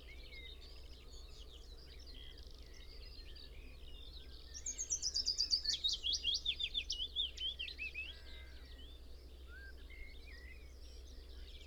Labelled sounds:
Willow Warbler (Phylloscopus trochilus)
- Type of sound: song